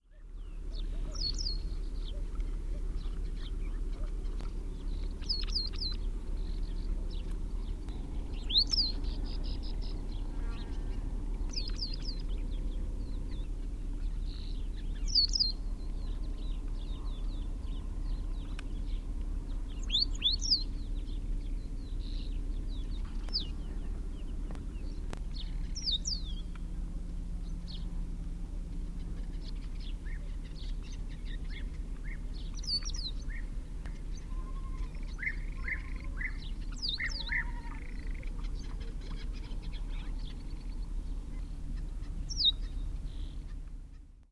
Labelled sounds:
African Pied Wagtail (Motacilla aguimp)
- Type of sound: song
- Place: Abu Simbel, Egypt
- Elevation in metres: 180
- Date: 2010-05-16 07:00